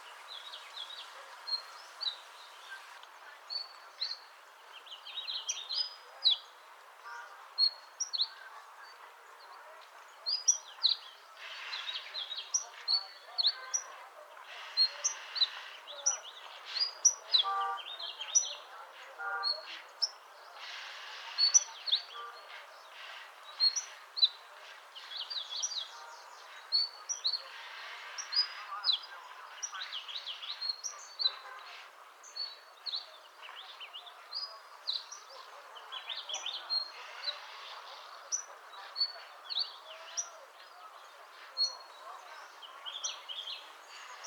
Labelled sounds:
Rufous-gorgeted Flycatcher (Ficedula strophiata)
- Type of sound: song
- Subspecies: strophiata
- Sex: male
- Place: Emei Shan, Sichuan, China
- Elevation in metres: 2900
- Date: 2001-05-19 13:30
- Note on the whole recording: Mixed conifer and broadleaf shrub with bamboo. Normalised, 24dB HP filter at 1kHz